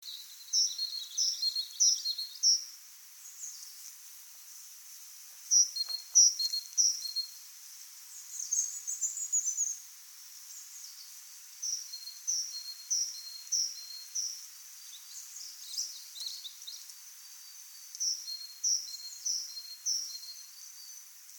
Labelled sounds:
Great Tit (Parus major)
- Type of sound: song
- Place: Laajakallio, Kirkkonummi, Uusimaa, Finland
- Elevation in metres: 30
- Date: 2013-05-07 15:43
- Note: Same bird as XC260318